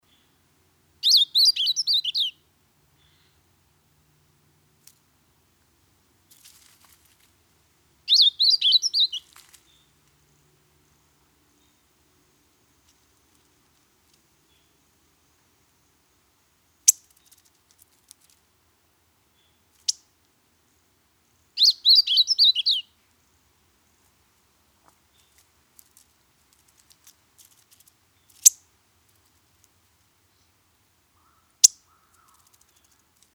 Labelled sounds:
Blackish-blue Seedeater (Amaurospiza moesta)
- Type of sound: call, song
- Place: Estrada da Graciosa, Paraná state, Brazil
- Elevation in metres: 875
- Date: 2002-07-03 10:40
- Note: Montane forest. Song and calls, after playback, by a male, moving around rapidly in bamboo. Female present but silent